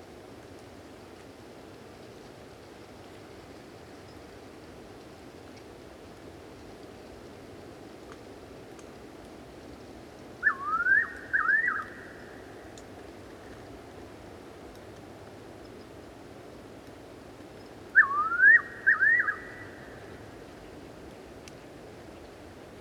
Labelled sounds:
Fiery-necked Nightjar (Caprimulgus pectoralis)
- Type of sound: song